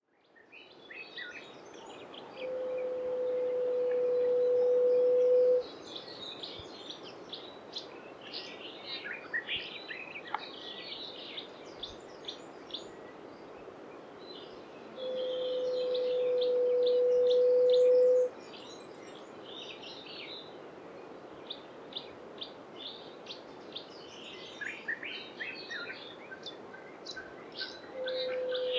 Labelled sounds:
Buff-spotted Flufftail (Sarothrura elegans)
- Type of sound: call
- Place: Gwalagwala Trail, St Lucia, KwaZulu-Natal, South Africa
- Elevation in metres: 20
- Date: 2018-12-01 05:37
- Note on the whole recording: Individual calling from sparse undergrowth in coastal forest on roadside nearby Igwalagwala trail exit. Amplification Peak -3.0dB, High Pass Filter 300Hz 12dB, Low Pass Filter 1000Hz 6dB